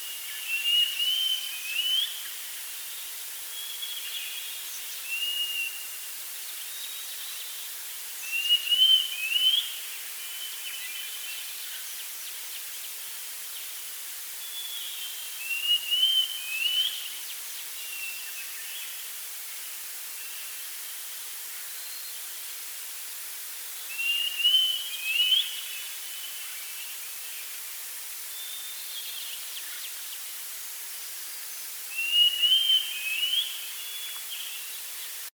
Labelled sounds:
Greater Pewee (Contopus pertinax)